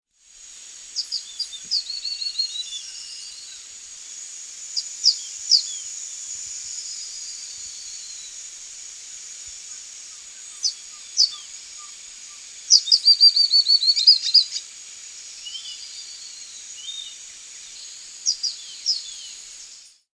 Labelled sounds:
Grey Elaenia (Myiopagis caniceps)
- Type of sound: song
- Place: ACTS Explornapo, Loreto, Peru
- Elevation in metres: 120
- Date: 2010-07-25 9:30